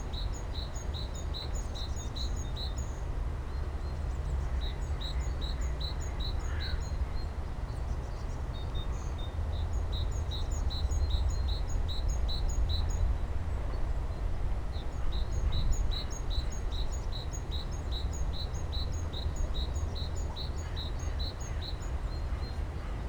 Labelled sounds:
Great Tit (Parus major)
- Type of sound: song